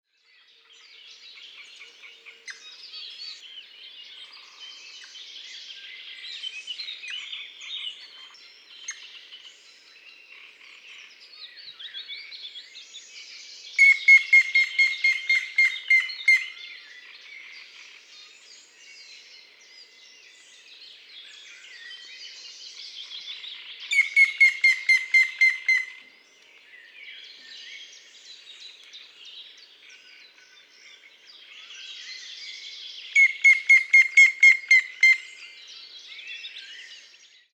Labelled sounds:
Grey-headed Woodpecker (Picus canus)
- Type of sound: call, song
- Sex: female
- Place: Bialowieza, Poland
- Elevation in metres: 170
- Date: 2016-05-08 05:21